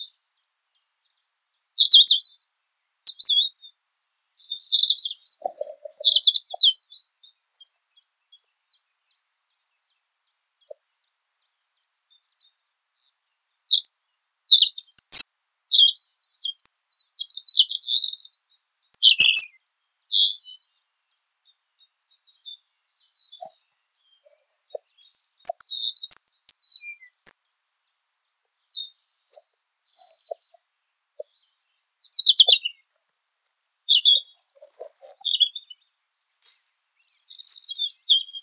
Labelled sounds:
European Robin (Erithacus rubecula)
- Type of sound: song